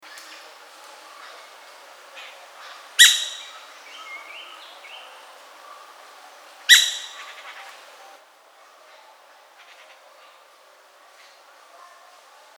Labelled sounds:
Streak-throated Woodpecker (Picus xanthopygaeus)
- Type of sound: song
- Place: Thattekad Bird Sanctuary--Urulanthanni, Idukki County, Kerala, India
- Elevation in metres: 60
- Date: 2016-01-31 17:44